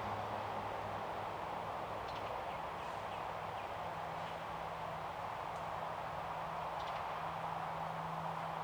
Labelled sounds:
Summer Tanager (Piranga rubra)
- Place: Greenville, Butler County, Alabama, United States
- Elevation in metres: 130
- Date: 2022-04-23 15:00